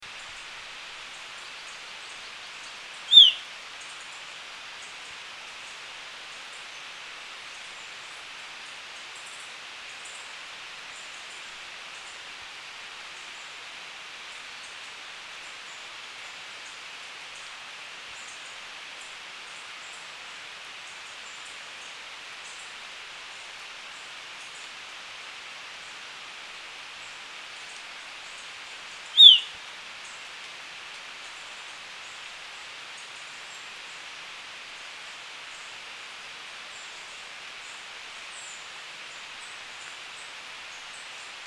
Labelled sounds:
Ochre-breasted Antpitta (Grallaricula flavirostris)
- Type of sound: song
- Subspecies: costaricensis
- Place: Tapanti National Park, Provincia de Cartago, Costa Rica
- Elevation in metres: 1500
- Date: 2016-12-06 10:44
- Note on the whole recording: Same bird as XC411373